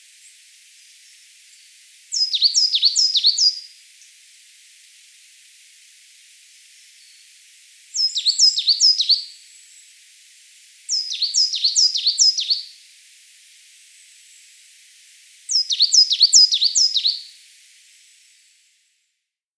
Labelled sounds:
Coal Tit (Periparus ater)
- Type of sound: song